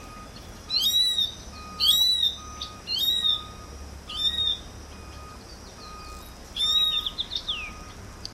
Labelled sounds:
Green-backed Woodpecker (Campethera cailliautii)
- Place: Bakoumba, Lekoko, Haut-Ogooue, Gabon
- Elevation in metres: 550
- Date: 2021-08-15 07:37
- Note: At the edge of a riparian forest